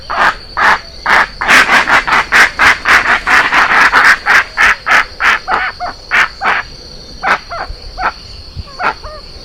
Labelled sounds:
Dusky-legged Guan (Penelope obscura)
- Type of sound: call
- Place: Parque Natural Augusto Rushi, São José dos Campos, SP, Brazil
- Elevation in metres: 750
- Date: 2016-12-27 07:30